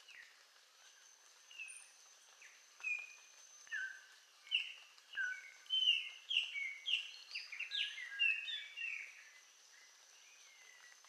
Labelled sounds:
Straight-billed Woodcreeper (Dendroplex picus)